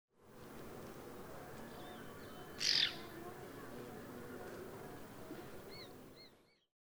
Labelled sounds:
Brown Rock Chat (Oenanthe fusca)
- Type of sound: call
- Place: Talab Shahi, India
- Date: 2019-04-07 10:00
- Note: Interaction calls of a pair